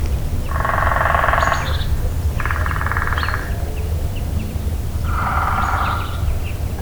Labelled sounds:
Lesser Spotted Woodpecker (Dryobates minor)
- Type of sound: song
- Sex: male
- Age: adult
- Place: Çatalca, İstanbul, Turkey
- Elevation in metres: 10
- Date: 2020-02-09 09:00
- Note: The bird was 120 meter away from the recorder. The following filters were used to the sound recording done with Zoom H4n and Sennheiser 66 Shotgun. Convert stereo to mono. Remove noise